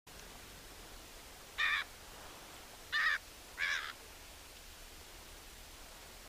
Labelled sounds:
Slender-billed Gull (Chroicocephalus genei)
- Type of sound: call
- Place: salinas de bonanza, sanlúcar de barrameda, cádiz, andalucía, Spain
- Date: 2016-08-07